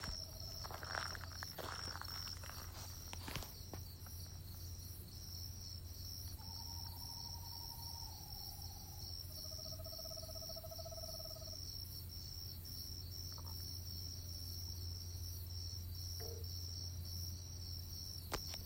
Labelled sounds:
Eastern Screech Owl (Megascops asio)
- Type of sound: Monotonic Trill and answering call from another screech owl, call
- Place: Merkel, Jones County, Texas, United States
- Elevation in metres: 550
- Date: 2020-07-29 21:30
- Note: Amplified. Thick soapberry and hackberry trees along a creek crossing a road. Two eastern screech owls were calling in this recording